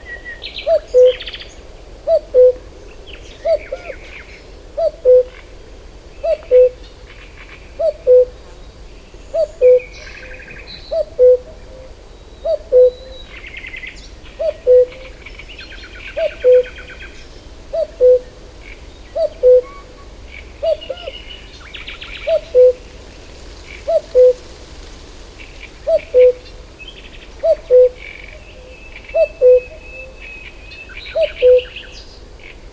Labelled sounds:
Common Cuckoo (Cuculus canorus)